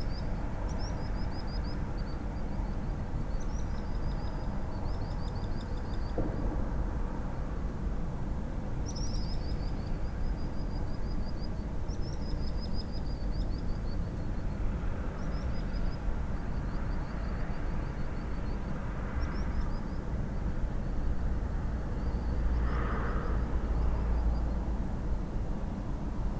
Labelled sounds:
Common Sandpiper (Actitis hypoleucos)
- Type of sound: nocturnal flight call